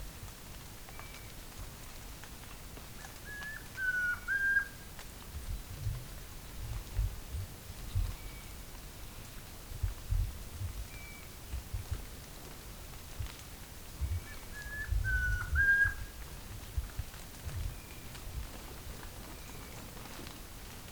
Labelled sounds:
Chestnut-crowned Antpitta (Grallaria ruficapilla)
- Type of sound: song
- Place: Puerta de rayo, Ventorrillo, vereda El páramo, Subachoque, Cundinamarca, Colombia
- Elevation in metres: 3100
- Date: 2019-12-09 15:28